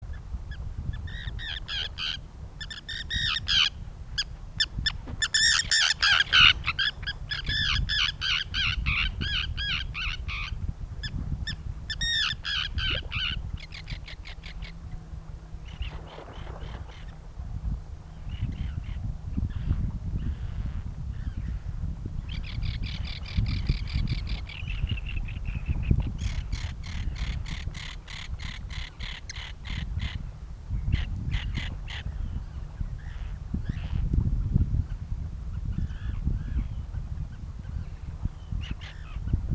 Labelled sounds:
Common Tern (Sterna hirundo)
- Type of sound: flight call
- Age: adult
- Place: Tonya Avangardnaya, Kamyzyaksky District, Astrakhan Oblast, Russian Federation
- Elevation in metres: -30
- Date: 2023-09-09 08:00